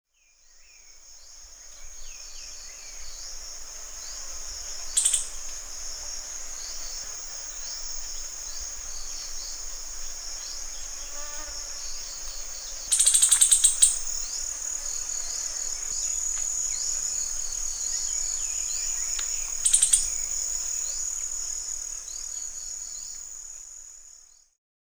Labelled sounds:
Blue-headed Fantail (Rhipidura cyaniceps)
- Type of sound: song
- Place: Hamut, Baliuag, Sierra Madre Mountains, Luzon, Philippines
- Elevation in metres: 800